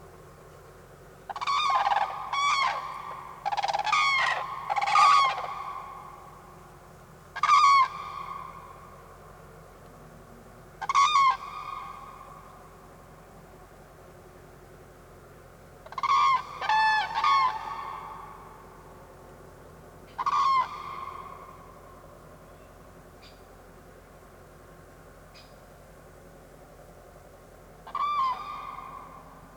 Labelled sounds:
Common Crane (Grus grus)
- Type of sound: flight call
- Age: adult
- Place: Gmina Krzemieniewo (near Czarny Las), leszczyński, Wielkopolskie, Poland
- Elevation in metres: 80
- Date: 2021-08-10 18:05
- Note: Meadows in a very small river valley between coniferous forest. 4 adults just after take off. Recorder Zoom H5 + Sennheiser MKE600. No edit